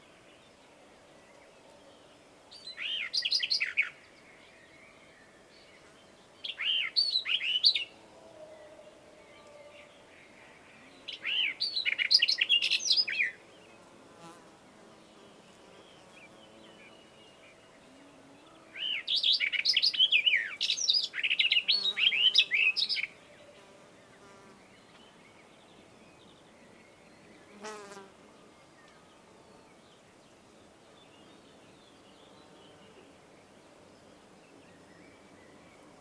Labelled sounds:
Barred Warbler (Curruca nisoria)
- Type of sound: song
- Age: adult
- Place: Gmina Bojanowo (near Sowiny), Rawicz County, Greater Poland Voivodeship, Poland
- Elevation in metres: 100
- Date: 2022-06-05 07:50
- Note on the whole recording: Small shrub group adjacent to small pine forest and farmland. Bird move to another place during singing. Insects. Recorder Zoom H5+MKE600. No edit